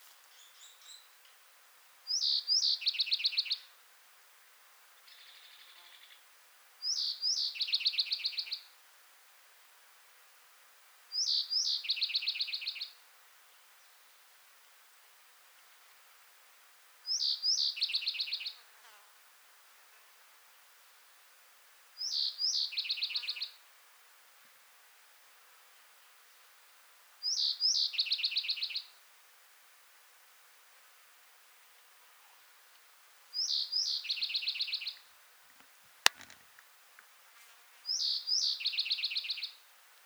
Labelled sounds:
Yellow-eyed Junco (Junco phaeonotus)
- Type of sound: song